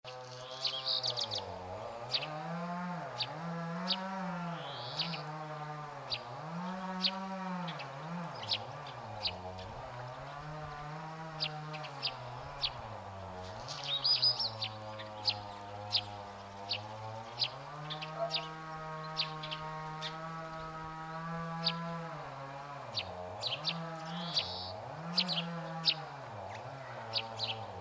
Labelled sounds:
Black Redstart (Phoenicurus ochruros)
- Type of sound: song
- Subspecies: gibraltariensis
- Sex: male
- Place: Toky, Pidvolochys'kyi district, Ternopil's'ka oblast, Ukraine
- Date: 2020-05-01 15:09